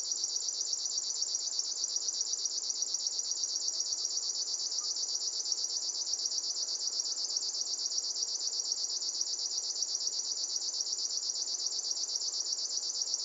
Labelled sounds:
River Warbler (Locustella fluviatilis)
- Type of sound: song